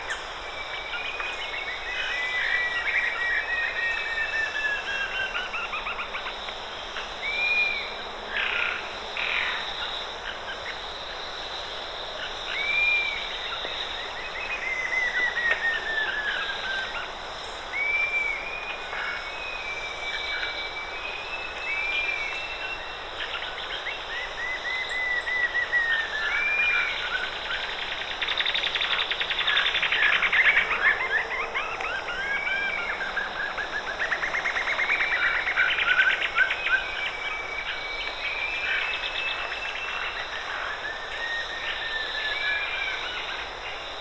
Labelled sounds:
Plain-brown Woodcreeper (Dendrocincla fuliginosa)
- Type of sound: song
- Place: Lower escalera, Bolivar, Venezuela
- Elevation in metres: 200
- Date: 2002-08-02 07:30
- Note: ID certainty 100%. (Archiv. tape 158 side A track 18 seq. A)